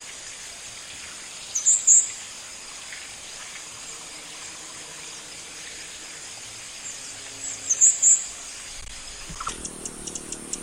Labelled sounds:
Blood-breasted Flowerpecker (Dicaeum sanguinolentum)
- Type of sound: call, song
- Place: Cibodas Botanical Gardens, Java, Indonesia
- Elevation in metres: 1100
- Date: 2014-10-02 10:00